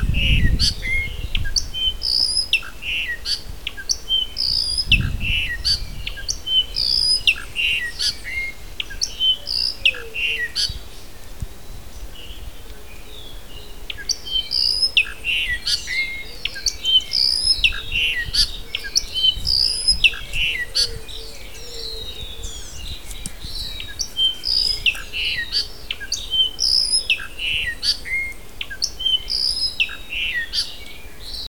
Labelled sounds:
Black Catbird (Melanoptila glabrirostris)
- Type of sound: song